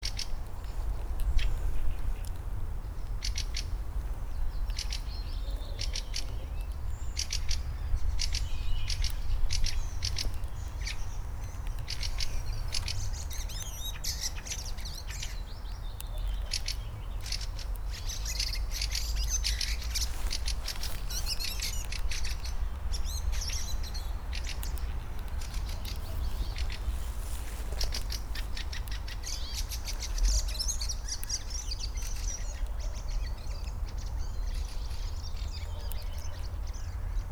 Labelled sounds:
Fieldfare (Turdus pilaris)
- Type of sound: alarm call
- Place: Noyabrsk, Gorod Noyabr'sk, Yamalo-Nenetskiy, Russian Federation
- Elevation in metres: 100
- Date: 2018-06-03 11:30